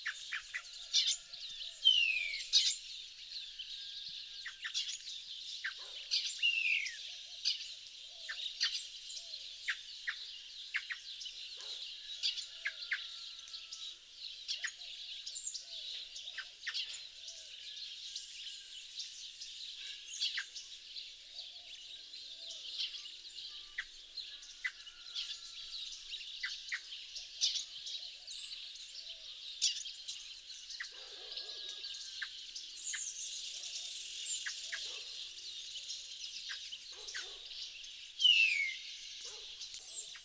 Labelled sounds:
Rufous-backed Thrush (Turdus rufopalliatus)
- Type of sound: alarm call
- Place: SAn Agustin Etla, Lombriabono, Mexico
- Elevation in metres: 1700
- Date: 2020-01-01 07:30
- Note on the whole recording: tascam DR05 wildtronics mono amplified audacity